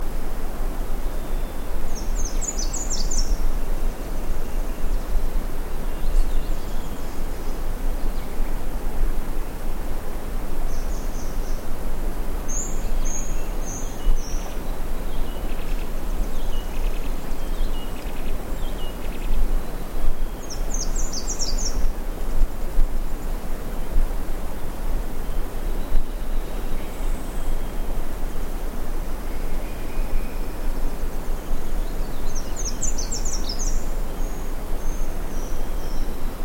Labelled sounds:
Slate-throated Whitestart (Myioborus miniatus)
- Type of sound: call
- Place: Mashpi Road, Pichincha, Ecuador
- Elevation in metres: 1200
- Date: 2010-07-18 07:53